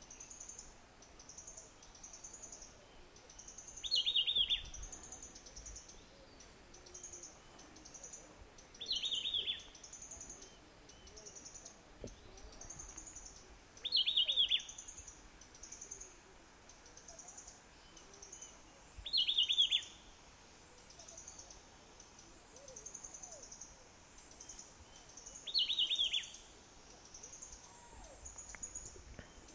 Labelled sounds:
Chin Hills Wren-Babbler (Spelaeornis oatesi)
- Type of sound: song